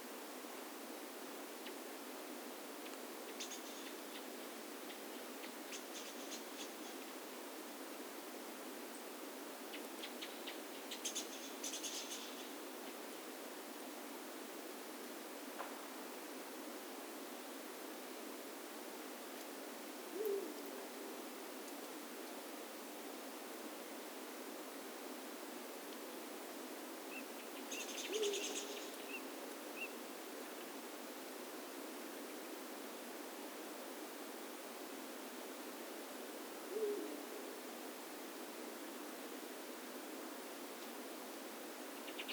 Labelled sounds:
Song Thrush (Turdus philomelos)
- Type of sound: song